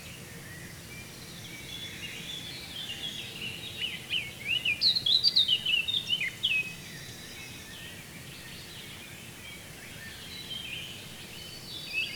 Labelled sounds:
Eurasian Blackcap (Sylvia atricapilla)
- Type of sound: song